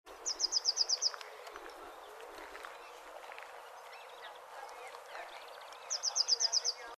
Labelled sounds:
Eurasian Blue Tit (Cyanistes caeruleus)
- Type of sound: song
- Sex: male
- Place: parque del alamillo, sevilla, andalucía, Spain
- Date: 2015-04-02
- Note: Imitation of Motacilla Cinerea, I.m sure it is blue tit. Urban park with natural vegetation and two lagoons. Imitación del canto de la lavandera cascadeña, pero aseguro que es un herrerillo común. Gran parque periurbano con vegetación autóptona y dos lagunas